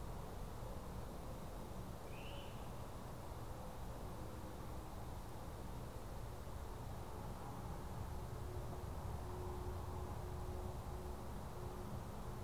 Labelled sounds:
Great Horned Owl (Bubo virginianus)